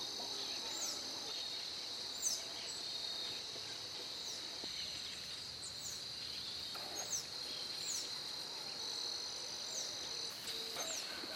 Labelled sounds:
Sayaca Tanager (Thraupis sayaca)
- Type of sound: call
- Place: Caturaí-Goiás Rio dos peixes, Brazil
- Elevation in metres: 700
- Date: 2023-05-07 7:59